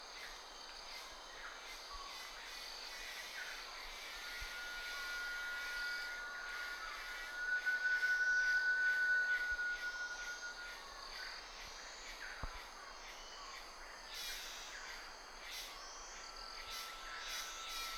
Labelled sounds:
Brazilian Tinamou (Crypturellus strigulosus)
- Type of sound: song
- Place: Canaã dos Carajás, State of Pará, Brazil
- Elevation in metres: 650
- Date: 2019-09-23 09:14